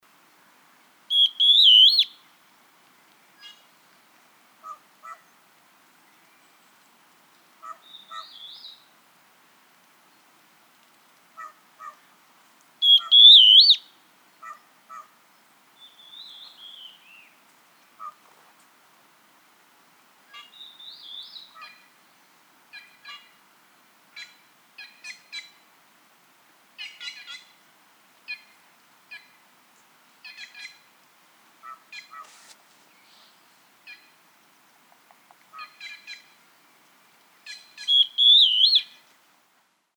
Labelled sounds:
Stripe-backed Antbird (Myrmorchilus strigilatus)
- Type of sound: song
- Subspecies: strigilatus
- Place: Palmeiras, Chapada Diamantina, Bahia., Brazil
- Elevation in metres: 800
- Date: 2002-07-17 09:37
- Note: Caatinga. Pair